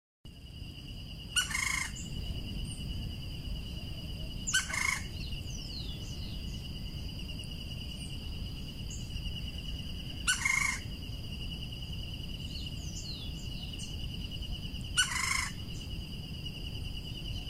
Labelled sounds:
Lineated Woodpecker (Dryocopus lineatus)
- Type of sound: call
- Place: Ibague, Tolima, Colombia
- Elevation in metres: 1700
- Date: 2020-12-23 07:00